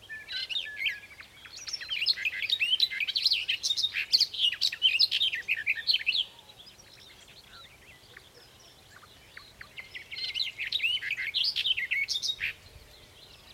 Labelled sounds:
Garden Warbler (Sylvia borin)
- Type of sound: song